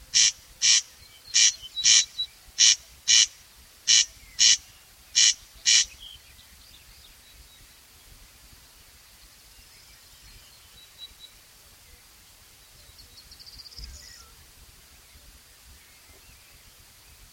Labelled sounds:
Corn Crake (Crex crex)
- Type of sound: song